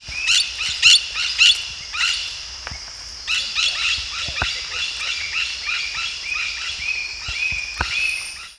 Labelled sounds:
Dusky Parrot (Pionus fuscus)
- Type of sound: call
- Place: Iracema Falls, Presidente Figuereido, AM, Brazil
- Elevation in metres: 120
- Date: 2019-03-29 08:30